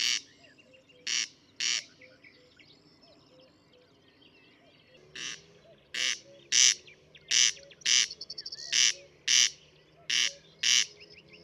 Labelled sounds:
Corn Crake (Crex crex)
- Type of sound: song